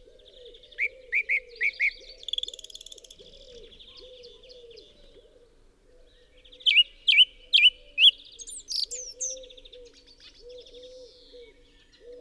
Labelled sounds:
Song Thrush (Turdus philomelos)
- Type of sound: song